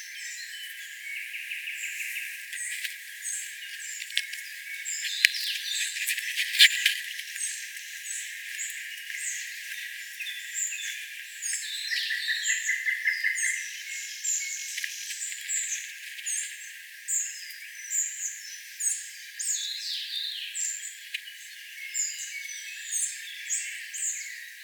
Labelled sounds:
Collared Flycatcher (Ficedula albicollis)